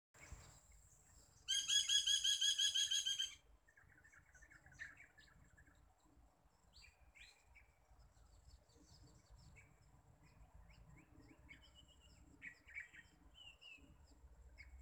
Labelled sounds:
Rufous Woodpecker (Micropternus brachyurus)
- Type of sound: song
- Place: Pulau Ubin, Singapore
- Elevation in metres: 0
- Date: 2018-02-18 13:15